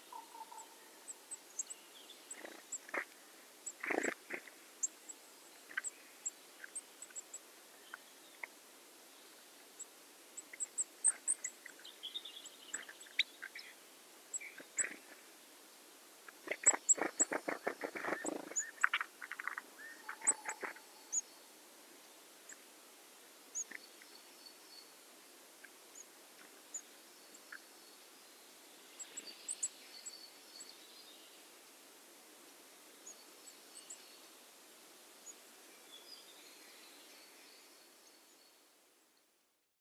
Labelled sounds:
Coal Tit (Periparus ater)